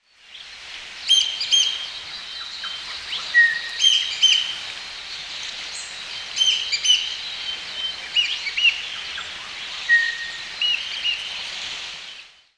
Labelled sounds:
Pied Oystercatcher (Haematopus longirostris)
- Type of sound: flight call
- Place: South Bruny, Tasmania, Australia
- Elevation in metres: 0
- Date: 2014-11-20 07:30